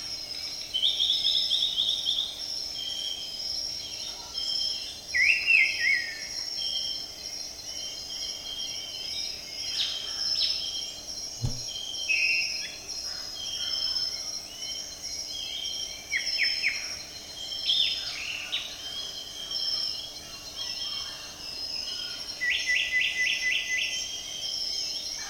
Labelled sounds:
Lawrence's Thrush (Turdus lawrencii)